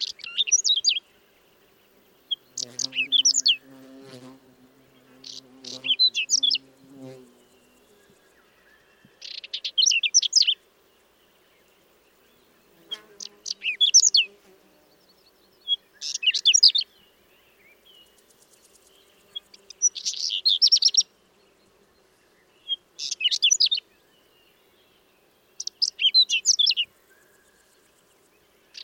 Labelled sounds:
Whinchat (Saxicola rubetra)
- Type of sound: song